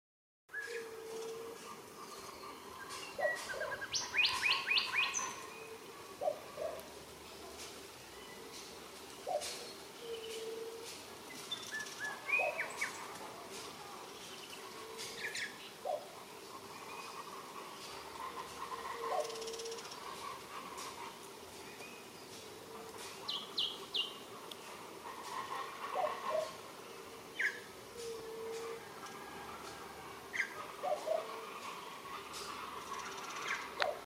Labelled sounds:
Russet-crowned Motmot (Momotus mexicanus)
- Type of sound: duet
- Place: Yelapa, Cabo Corrientes, Jalisco, Mexico
- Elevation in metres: 90
- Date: 2021-04-24 10:30